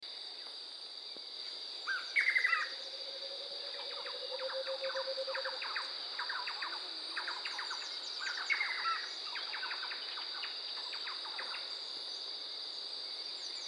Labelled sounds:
Scaled Antpitta (Grallaria guatimalensis)
- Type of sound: song
- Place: Within hour walk, down Plataforma, San Martin, Peru
- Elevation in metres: 1500
- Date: 2013-09-22 05:59
- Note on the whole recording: Three birds heard simultaneously. High-pass <300Hz, volume up